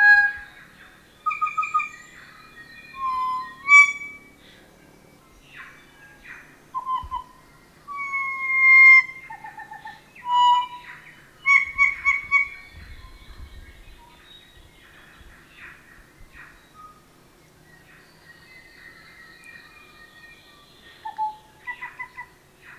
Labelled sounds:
North Island Kokako (Callaeas wilsoni)